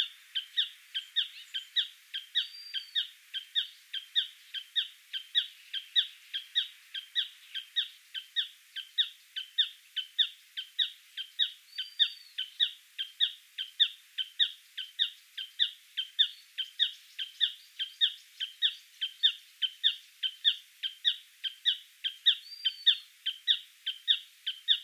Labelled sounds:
Magellanic Tapaculo (Scytalopus magellanicus)
- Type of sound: song